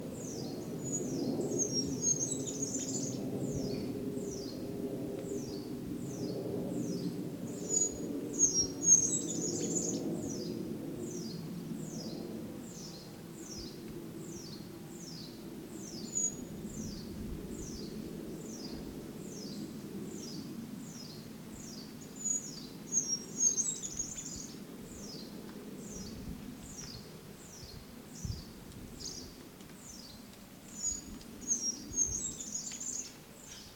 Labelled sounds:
Bluish Flowerpiercer (Diglossa caerulescens)
- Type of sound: song
- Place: Guaramacal NP, Trujillo, Venezuela
- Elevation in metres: 1600
- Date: 1992-10-11
- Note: ID certainty 100%. (Archiv. tape 3 side A track 34 seq. A)